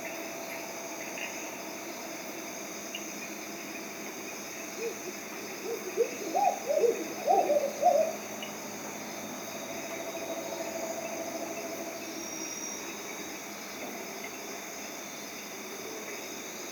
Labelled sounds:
African Wood Owl (Strix woodfordii)